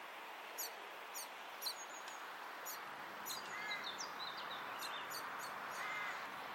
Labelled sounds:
Common Chaffinch (Fringilla coelebs)
- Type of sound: call, odd call
- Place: Le Petit Jard (near Châlons-en-Champagne), Marne, Grand Est, France
- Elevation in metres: 80
- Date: 2019-04-01 08:30